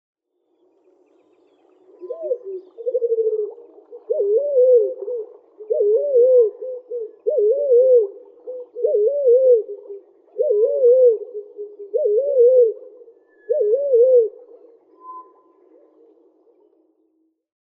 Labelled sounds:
Mourning Collared Dove (Streptopelia decipiens)
- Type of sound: song
- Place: Shakawe River Lodge area, Botswana
- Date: 2016-11-20 16:00